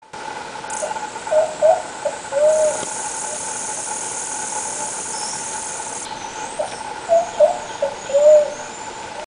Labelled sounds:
Plumbeous Pigeon (Patagioenas plumbea)
- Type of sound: song
- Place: Spitzkopf, Parque Nacional da Serra do Itajaí, Blumenau, Santa Catarina, Brazil
- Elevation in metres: 950
- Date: 2011-01-07 11:00